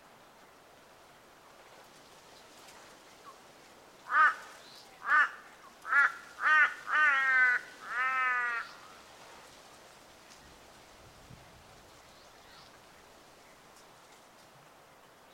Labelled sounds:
Torresian Crow (Corvus orru)
- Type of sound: call